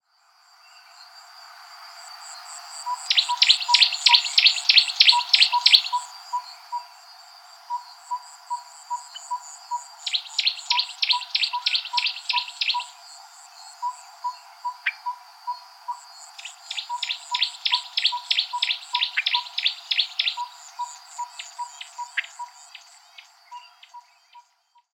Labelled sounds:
Green-backed Camaroptera (Camaroptera brachyura)
- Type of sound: call
- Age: adult
- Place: uMhlathuze Local Municipality (near Richards Bay), (South) Uthungulu DC, KwaZulu-Natal, South Africa
- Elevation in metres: 40
- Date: 2021-02-06 04:30
- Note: Bird calling with strident call from coastal bush. There is also a harsh "cluck" heard every now and then that I cannot identify